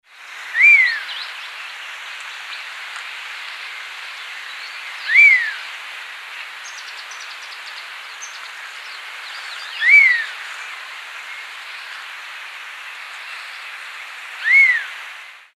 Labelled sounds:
Large Elaenia (Elaenia spectabilis)
- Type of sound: song
- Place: Reserva Costanera Sur, Buenos Aires, Argentina
- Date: 2004-11-20